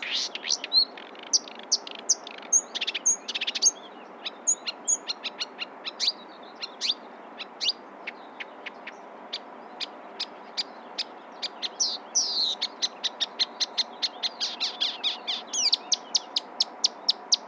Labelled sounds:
Marsh Warbler (Acrocephalus palustris)
- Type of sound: song